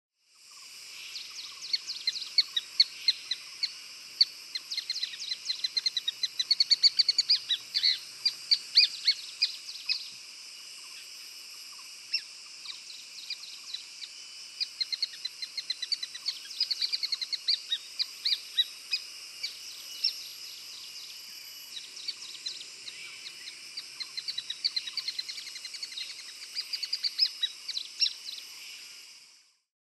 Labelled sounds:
Grey-rumped Treeswift (Hemiprocne longipennis)